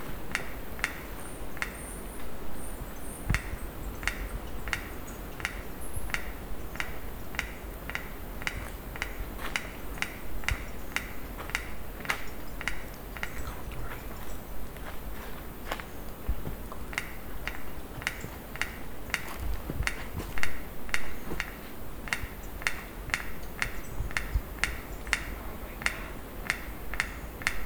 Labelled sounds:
Horned Guan (Oreophasis derbianus)
- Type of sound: alarm call